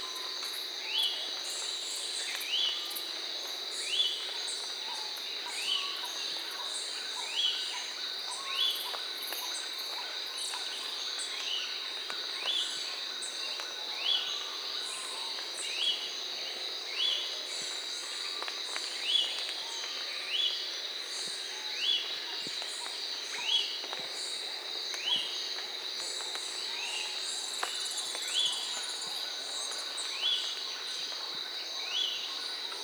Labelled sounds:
Zimmer's Flatbill (Tolmomyias assimilis)
- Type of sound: call
- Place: Serranía Sadiri, Madidi NP, La Paz, Bolivia
- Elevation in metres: 900
- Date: 2017-11-07 06:30
- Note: ID by Dan Lane. The 'weew' call -a flycatcher? Best, Herman